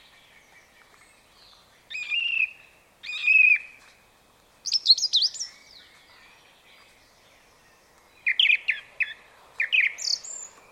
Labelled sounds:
Song Thrush (Turdus philomelos)
- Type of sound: song